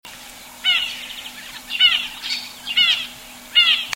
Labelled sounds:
Acacia Pied Barbet (Tricholaema leucomelas)
- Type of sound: call
- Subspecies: centralis
- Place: Okaukuejo, Namibia
- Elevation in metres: 1100
- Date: 2009-11-16 6:24